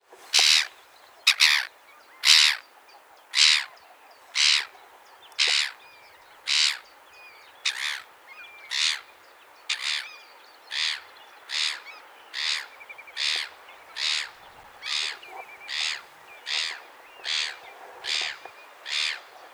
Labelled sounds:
Black-headed Gull (Chroicocephalus ridibundus)
- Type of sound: call
- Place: Lågskär, Lemland, Finland
- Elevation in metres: 10
- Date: 2014-06-22 06:20